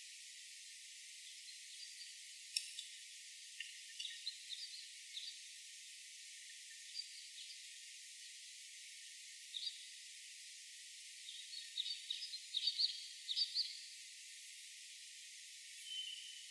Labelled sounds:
Black-winged Snowfinch (Montifringilla adamsi)
- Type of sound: call